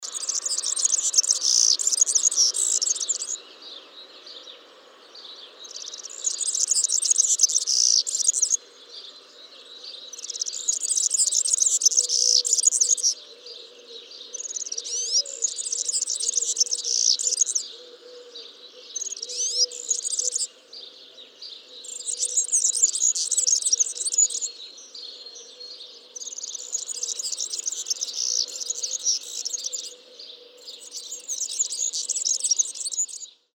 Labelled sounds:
European Serin (Serinus serinus)
- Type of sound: song
- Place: Longwy-sur-le-Doubs, Jura, Bourgogne Franche-Comté, France
- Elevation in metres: 180
- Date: 2007-04-15 06:00